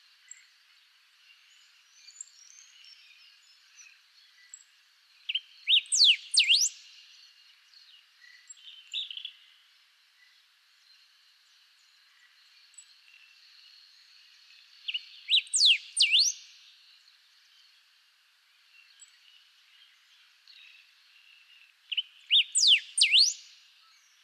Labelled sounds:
Golden-billed Saltator (Saltator aurantiirostris)
- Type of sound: song